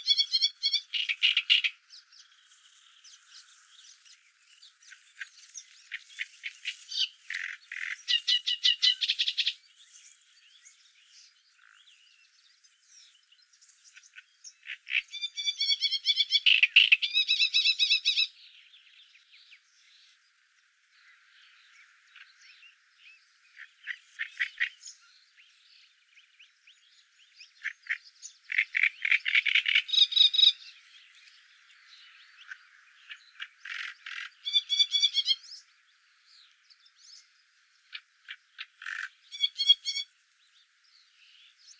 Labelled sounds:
Great Reed Warbler (Acrocephalus arundinaceus)
- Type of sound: song